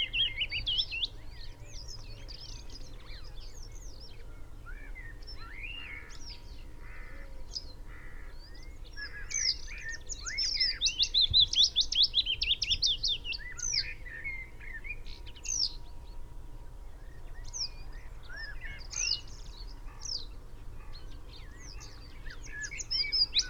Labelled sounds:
Western Yellow Wagtail (Motacilla flava)